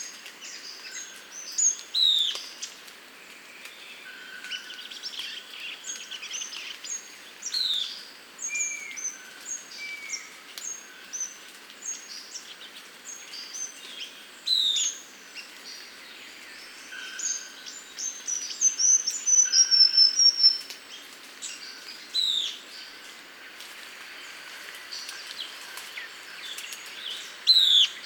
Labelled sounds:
Euler's Flycatcher (Lathrotriccus euleri)
- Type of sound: song